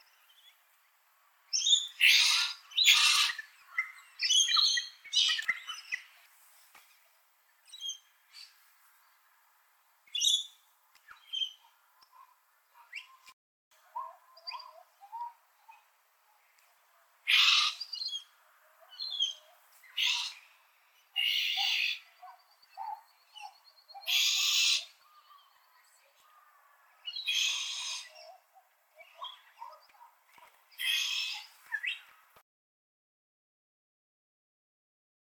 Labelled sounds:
Great Bowerbird (Chlamydera nuchalis)
- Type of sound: alarm call